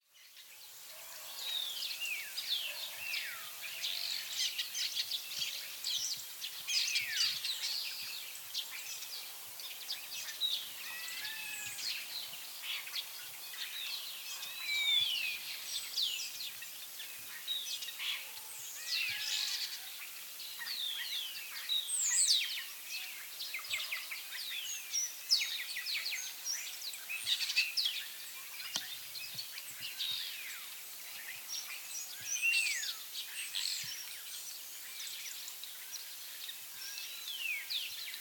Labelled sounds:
Spotless Starling (Sturnus unicolor)
- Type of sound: Erithacus rubecula, Passer montanus, Sylvia atricapilla, call, mimicry/im
- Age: adult
- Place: Canedo, Ribeira de Pena, Vila Real, Portugal
- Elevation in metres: 550
- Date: 2021-01-18 16:30